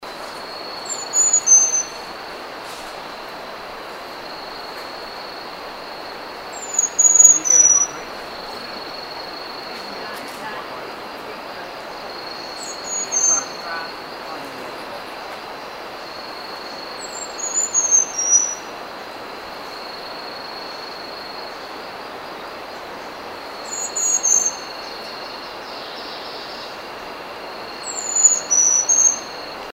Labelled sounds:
Small Niltava (Niltava macgrigoriae)
- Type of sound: song
- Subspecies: signata
- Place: Tingtibi, Zhemgang, Bhutan
- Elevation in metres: 550
- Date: 2012-11-11 18:00
- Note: Just above camp in open wood and brush next to the road. same bird as XC115684